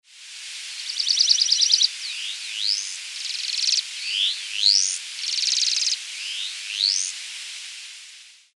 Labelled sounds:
Band-tailed Seedeater (Catamenia analis)
- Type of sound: song
- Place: Cuesta de Los Terneros, San Rafael, Mendoza, Argentina